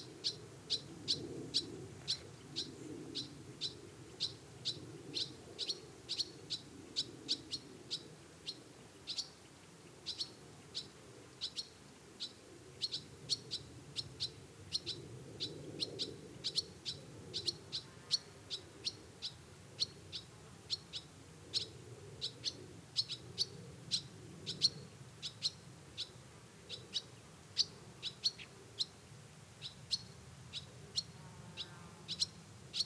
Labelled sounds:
Barn Swallow (Hirundo rustica)